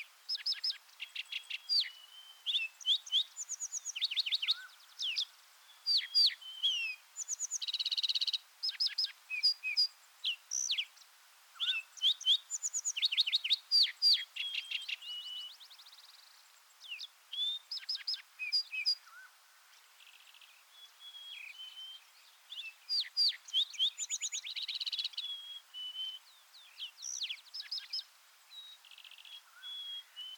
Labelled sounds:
Lark Sparrow (Chondestes grammacus)